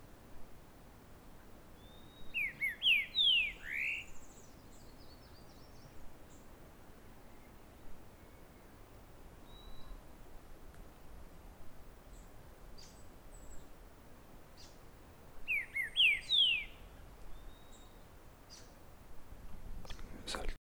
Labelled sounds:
Green-winged Saltator (Saltator similis)
- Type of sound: song